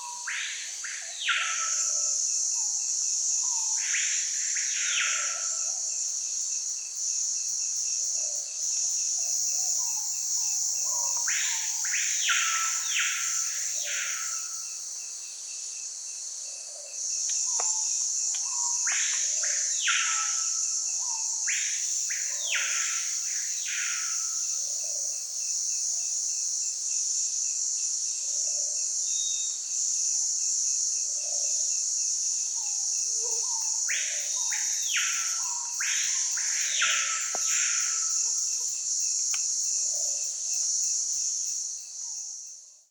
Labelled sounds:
Screaming Piha (Lipaugus vociferans)
- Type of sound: song